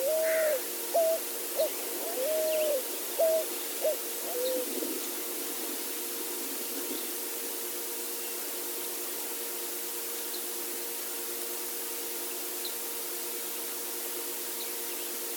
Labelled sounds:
Picazuro Pigeon (Patagioenas picazuro)
- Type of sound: song